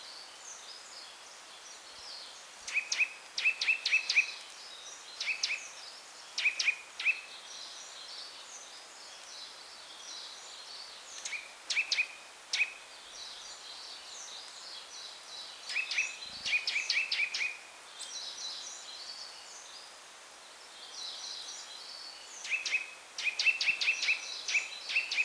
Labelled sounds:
Eurasian Nuthatch (Sitta europaea)